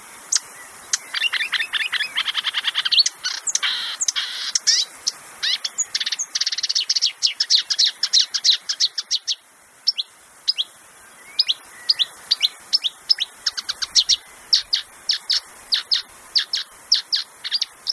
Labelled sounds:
Marsh Warbler (Acrocephalus palustris)
- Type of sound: song